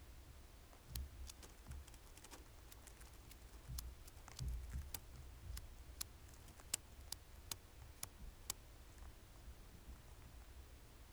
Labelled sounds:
Tropidopola cylindrica
- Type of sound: calling song